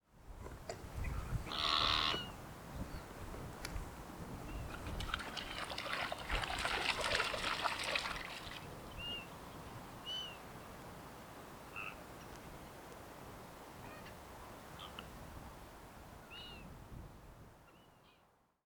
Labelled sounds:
Greater Flamingo (Phoenicopterus roseus)
- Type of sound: flight call
- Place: Salinas da Ribeira do Almargem, Tavira, Faro, Portugal
- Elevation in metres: 0
- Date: 2020-09-27 18:53